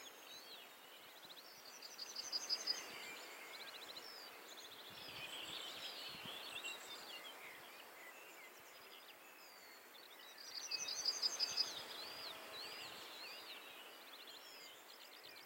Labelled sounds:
Eurasian Skylark (Alauda arvensis)
- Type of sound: song